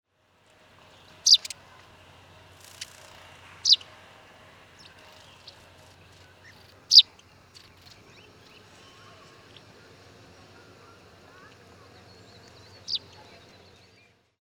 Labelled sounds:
Russet Sparrow (Passer cinnamomeus)
- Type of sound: call
- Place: George Everest, Uttarakhand, India
- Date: 2019-04-17 10:23